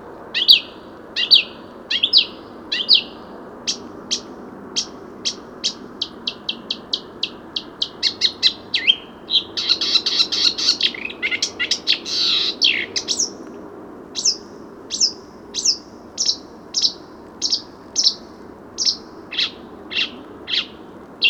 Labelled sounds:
Marsh Warbler (Acrocephalus palustris)
- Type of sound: song